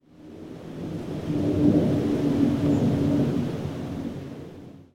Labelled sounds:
Common Blackbird (Turdus merula)
- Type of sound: nocturnal flight call
- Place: Ventnor, Isle of Wight, England, United Kingdom
- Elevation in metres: 100
- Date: 2020-10-26 22:59